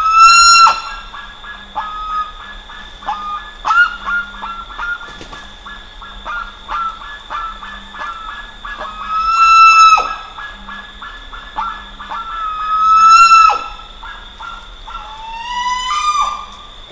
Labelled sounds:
Cauca Guan (Penelope perspicax)